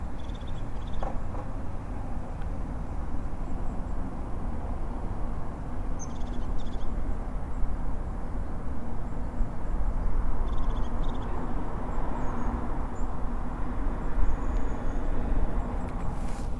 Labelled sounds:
European Crested Tit (Lophophanes cristatus)
- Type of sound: call
- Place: Toulon, Var, Provence-Alpes-Côte d'Azur, France
- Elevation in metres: 260
- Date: 2018-12-28 18:30